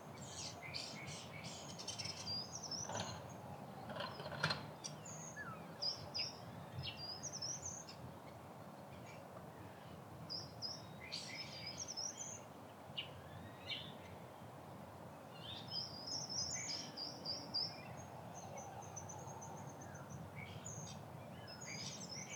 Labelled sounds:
Short-toed Treecreeper (Certhia brachydactyla)